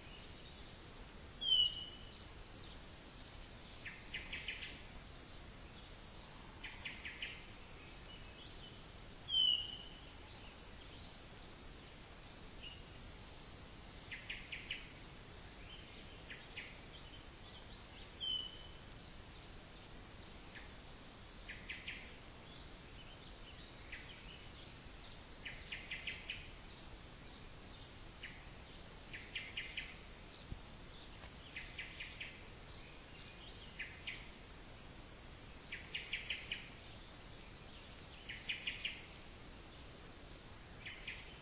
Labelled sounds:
Hermit Thrush (Catharus guttatus)
- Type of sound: call